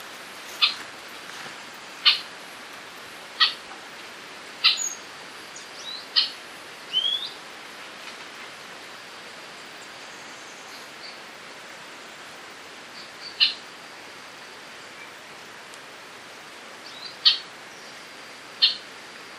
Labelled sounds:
Planalto Foliage-gleaner (Syndactyla dimidiata)
- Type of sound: song
- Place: Cocalzinho de Goiás, Goiás, Parque Estadual dos Pirineus, Brazil
- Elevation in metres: 1300
- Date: 2019-07-22 11:08